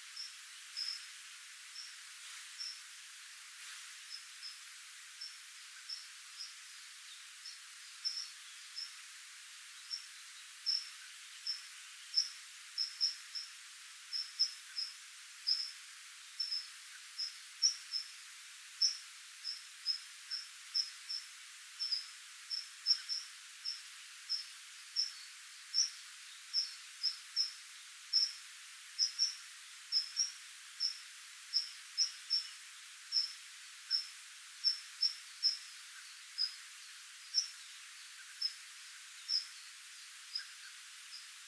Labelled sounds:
Black Redstart (Phoenicurus ochruros)
- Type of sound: alarm call